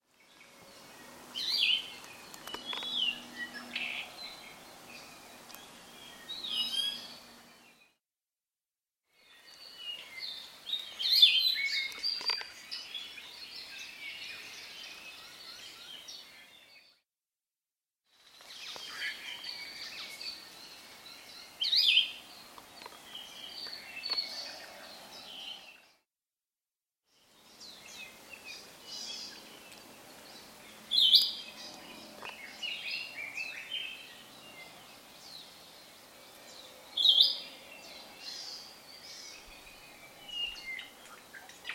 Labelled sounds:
Akiapolaau (Hemignathus wilsoni)
- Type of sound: call
- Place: puuoo1502w, Kipuka Ainahou, Pu'u 'O'o Trail, Hawaii County, Hawaii, United States
- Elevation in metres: 1800
- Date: 2013-03-10 15:58
- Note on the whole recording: Calls of a male 'akiapola'au, with another one answering twice from about 50-70 meters away. The initial call is less common than the later one. The predominant call in this recording is the most typical and frequent call for them. Kipuka Ainahou, 1.5km into Pu'u O'o Trail. Sony PCM-M10, internal microphones, converted from LPCM 96/16 with Audacity, high-pass filtered with settings 1 kHz, 6dB to reduce wind and road noise